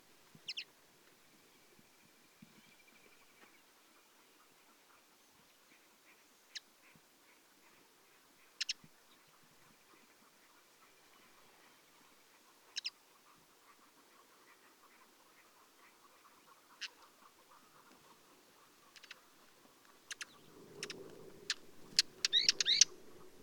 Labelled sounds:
Pied Wheatear (Oenanthe pleschanka)
- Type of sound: call
- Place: Tadzhyzaray, Kazakhstan
- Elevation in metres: 815
- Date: 2011-04-19 09:04